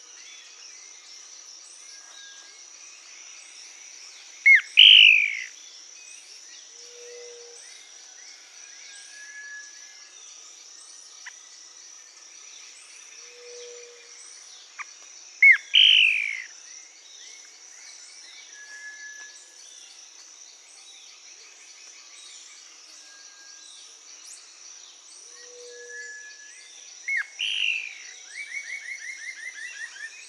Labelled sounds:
Riparian Antbird (Cercomacroides fuscicauda)
- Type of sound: song